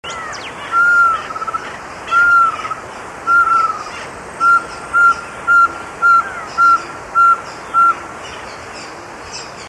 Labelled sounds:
Yungas Pygmy Owl (Glaucidium bolivianum)
- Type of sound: song
- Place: Cochabamba: 1 km S Saila Pata, Ayopaya range, Bolivia
- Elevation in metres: 2600
- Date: 1997-10-18 6:30
- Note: After playback. Ref: NK CLXVA 159-179